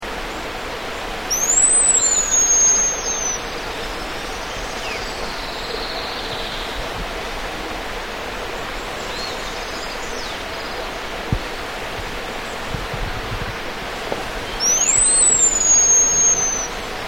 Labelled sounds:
Barred Fruiteater (Pipreola arcuata)
- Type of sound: call
- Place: Río Milluni low camp, near Titi Amaya; Inquisivi, La Paz, Bolivia
- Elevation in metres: 3100
- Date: 1993-11-22 6:00